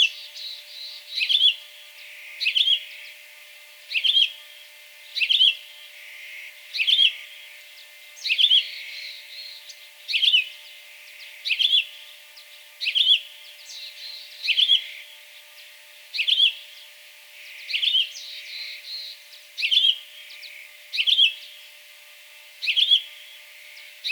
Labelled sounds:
Cassin's Finch (Haemorhous cassinii)
- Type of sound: call